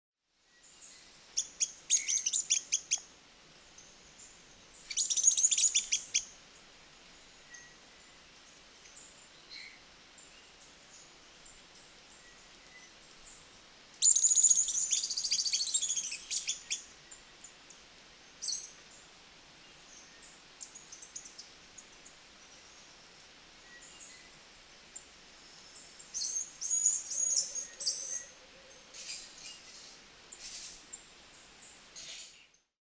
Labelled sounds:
White-tailed Tyrannulet (Mecocerculus poecilocercus)
- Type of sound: call
- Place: Tandayapa Valley, Pichincha, Ecuador
- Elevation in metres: 1800
- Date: 2012-01-14 10:50
- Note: Natural vocalization, interaction between 2 individuals